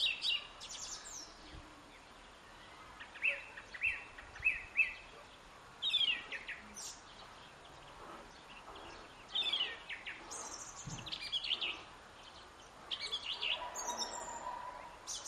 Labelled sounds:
Song Thrush (Turdus philomelos)
- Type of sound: song